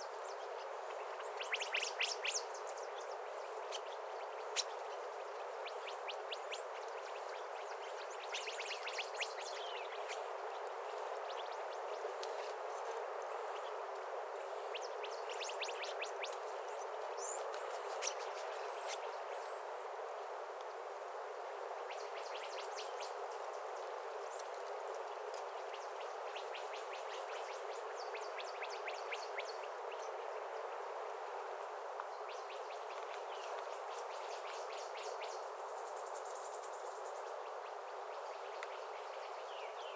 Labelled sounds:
Tit-like Dacnis (Xenodacnis parina)